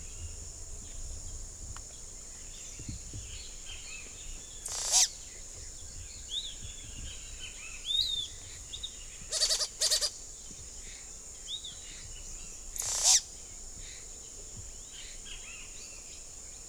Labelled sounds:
Yellow-rumped Cacique (Cacicus cela)
- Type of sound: call, imitation
- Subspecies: cela
- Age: adult
- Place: Uruçuca, Bahia, Brazil
- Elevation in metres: 150
- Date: 2023-11-05 08:05